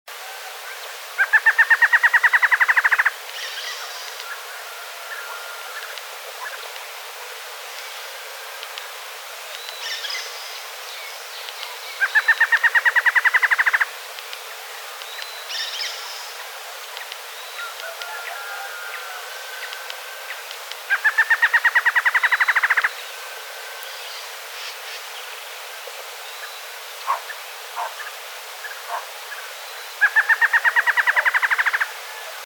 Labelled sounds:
Planalto Slaty Antshrike (Thamnophilus pelzelni)
- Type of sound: song
- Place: Boa Nova, BA - dry forest, Brazil
- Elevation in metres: 650
- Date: 2004-09-17 00:00